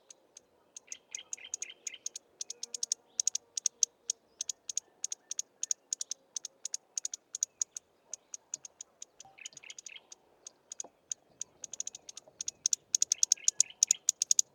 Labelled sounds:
Neddicky (Cisticola fulvicapilla)
- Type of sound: alarm call, song
- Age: adult
- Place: Makana Local Municipality (near KwaNdwanyana), Western District, Eastern Cape, South Africa
- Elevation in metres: 100
- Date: 2021-02-09 12:00
- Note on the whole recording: Bird moving around in low bushes and giving the alarm call like they would do if they saw a snake or other danger